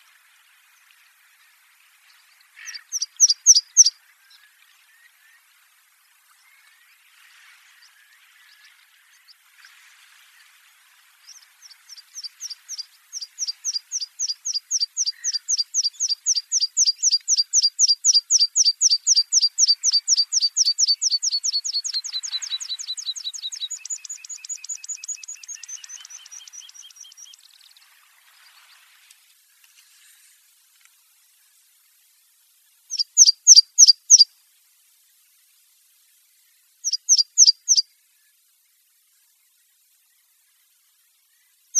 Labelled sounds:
Meadow Pipit (Anthus pratensis)